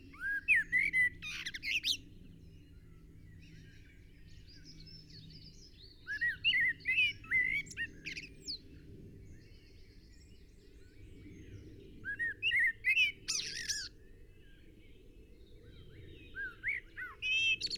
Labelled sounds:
Common Blackbird (Turdus merula)
- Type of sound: song